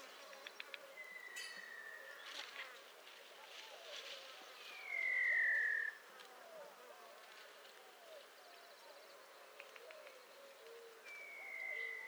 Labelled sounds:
Montezuma Quail (Cyrtonyx montezumae)